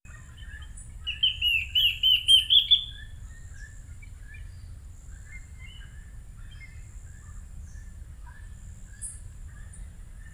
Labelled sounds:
Dusky Antbird (Cercomacroides tyrannina)
- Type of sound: song
- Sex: female
- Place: Pipeline Road, Soberania National Park, Panama
- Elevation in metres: 70
- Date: 2017-07-08 07:01
- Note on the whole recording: Female was singing in brush about 4 m from me